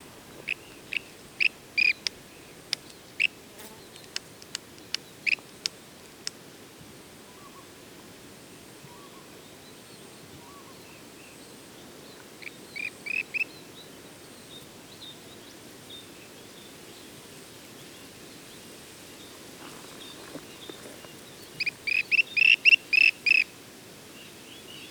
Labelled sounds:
Rainbow Bee-eater (Merops ornatus)
- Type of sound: call
- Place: Mareeba Wetland Reserve, Queensland, Australia
- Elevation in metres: 400
- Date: 2009-09-08 14:30
- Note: call perched & hitting bee prey on branch